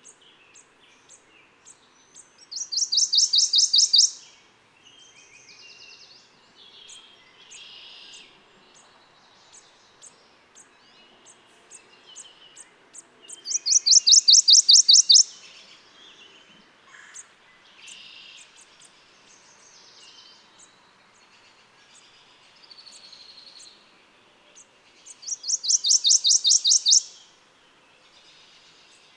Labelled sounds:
Prothonotary Warbler (Protonotaria citrea)